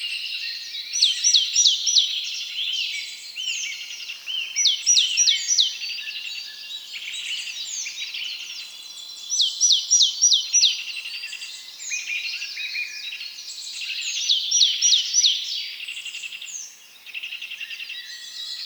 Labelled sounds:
Marsh Tit (Poecile palustris)
- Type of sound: song